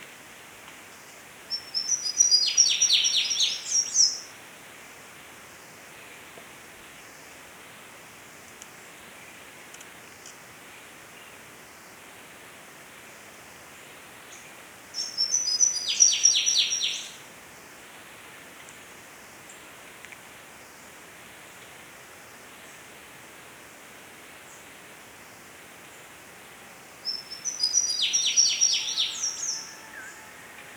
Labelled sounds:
Flavescent Warbler (Myiothlypis flaveola)
- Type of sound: song